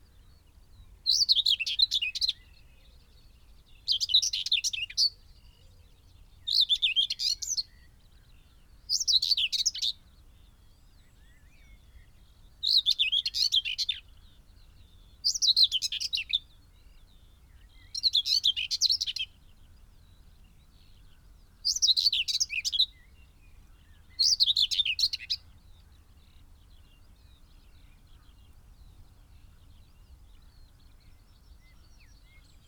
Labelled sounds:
Common Whitethroat (Curruca communis)
- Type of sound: song